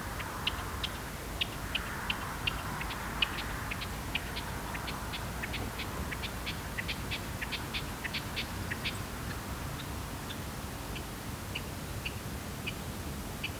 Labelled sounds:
Red-legged Partridge (Alectoris rufa)
- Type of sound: alarm call, song
- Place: Le Crès, France
- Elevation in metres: 40
- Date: 2020-04-07 18:30